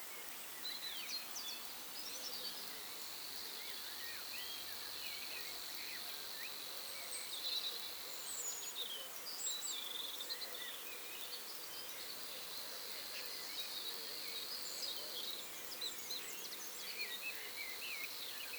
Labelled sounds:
Savi's Warbler (Locustella luscinioides)